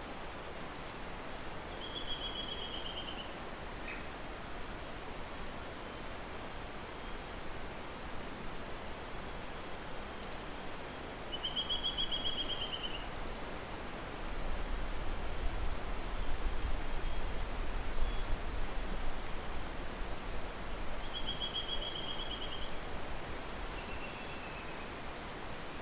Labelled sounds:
Rufous-backed Antvireo (Dysithamnus xanthopterus)
- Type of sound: song